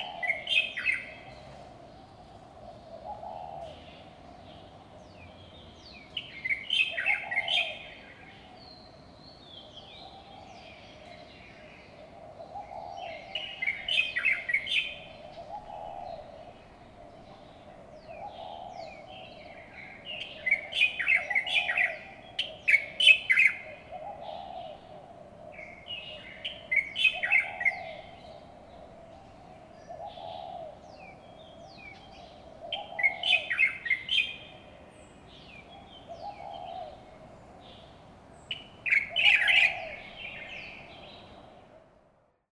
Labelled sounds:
Light-vented Bulbul (Pycnonotus sinensis)